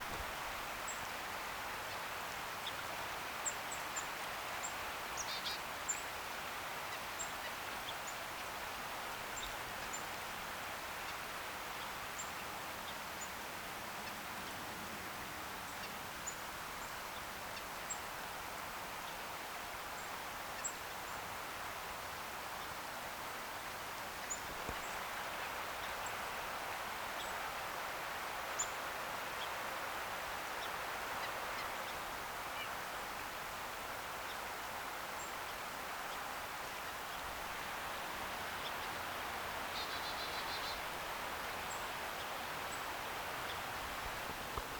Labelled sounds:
Carolina Chickadee (Poecile carolinensis)
- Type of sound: call
- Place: Valley Forge National Historical Park, Montgomery County, Pennsylvania, United States
- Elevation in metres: 60
- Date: 2017-01-14 15:29